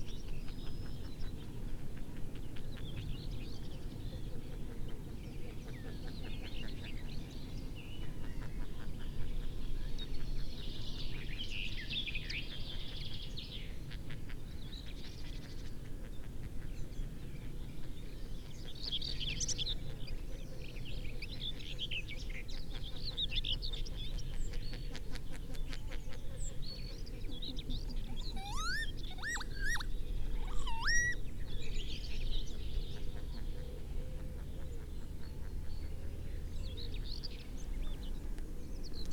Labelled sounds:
Northern Lapwing (Vanellus vanellus)